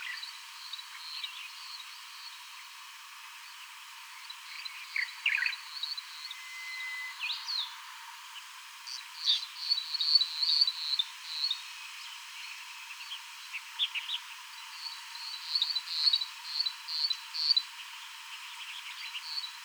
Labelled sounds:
Russet Bush Warbler (Locustella mandelli)
- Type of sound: song